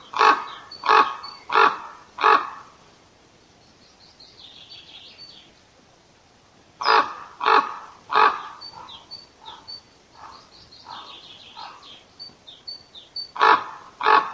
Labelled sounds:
Northern Raven (Corvus corax)
- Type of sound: call